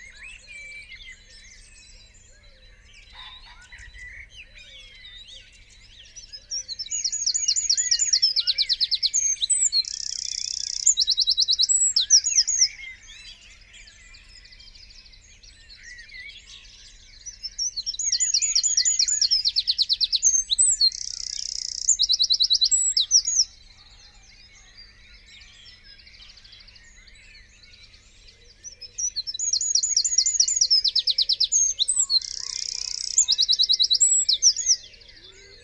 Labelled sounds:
Eurasian Wren (Troglodytes troglodytes)
- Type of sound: song